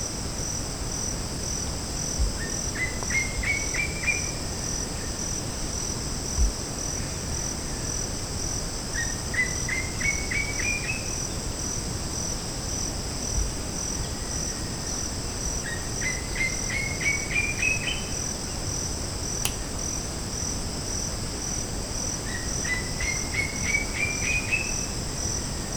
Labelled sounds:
Black Antbird (Cercomacroides serva)
- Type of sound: song